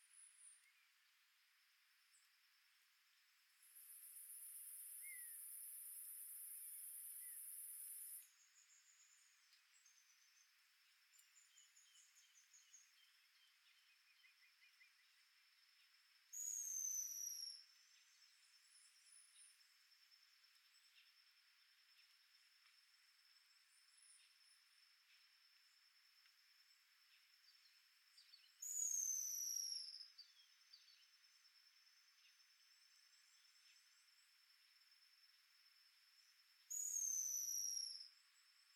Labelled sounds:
White-whiskered Puffbird (Malacoptila panamensis)
- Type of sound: song